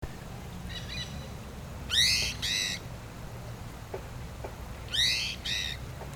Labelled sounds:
Lesser Kiskadee (Philohydor lictor)
- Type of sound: call
- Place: Rio Branco, Rio Branco, Acre, Brazil
- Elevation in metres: 160
- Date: 2014-06-07 10:56